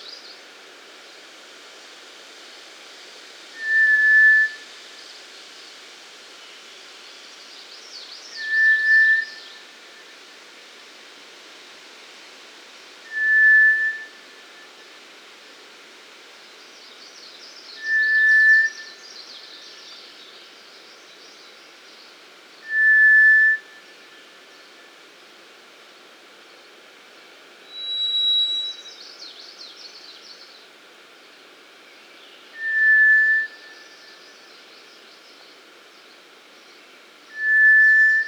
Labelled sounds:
White's Thrush (Zoothera aurea)
- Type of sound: song